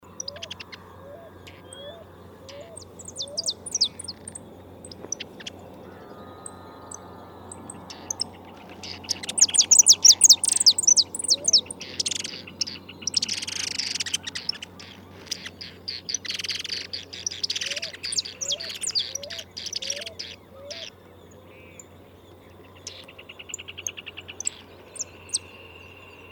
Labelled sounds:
Saffron Finch (Sicalis flaveola)
- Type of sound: call, song
- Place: Barra do Quaraí, Brazil
- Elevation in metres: 70
- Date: 2004-08-28 08:37
- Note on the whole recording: espinilho parkland - two birds in small tree, shaking wings and moving around